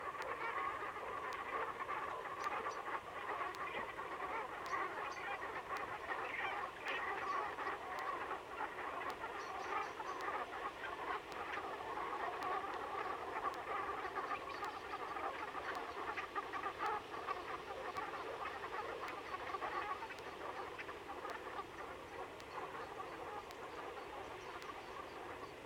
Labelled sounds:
Brant Goose (Branta bernicla)
- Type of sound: flight call
- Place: Vains, Manche, Normandie, France
- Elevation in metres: 10
- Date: 2021-11-29 18:00